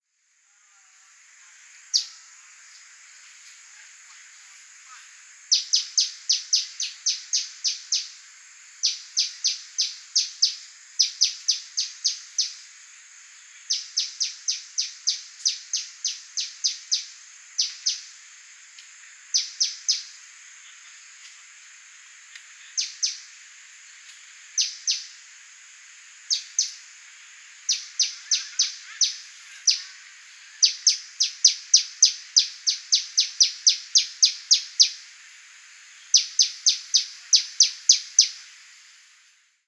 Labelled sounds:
Purple-naped Sunbird (Kurochkinegramma hypogrammicum)
- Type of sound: call
- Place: nr. Lesan Protection Forest, Kabupaten Berau, Kalimantan Timur, Indonesia
- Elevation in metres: 90
- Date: 2019-07-17 11:30